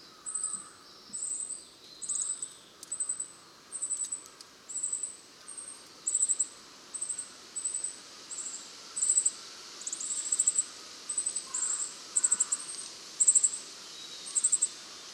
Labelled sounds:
Asian Stubtail (Urosphena squameiceps)